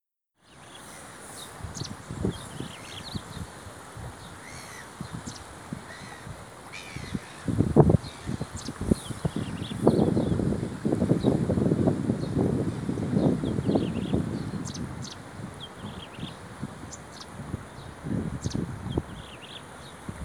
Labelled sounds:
Levaillant's Cisticola (Cisticola tinniens)
- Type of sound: song
- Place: Strand Beach, City of Cape Town, Western Cape, South Africa
- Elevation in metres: 0
- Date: 2017-09-07 09:00
- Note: Bird vocalising from topmost point of bare bush adjacent to stream edge near mouth of stream. Strand beachfront opposite Greenways. Windy conditions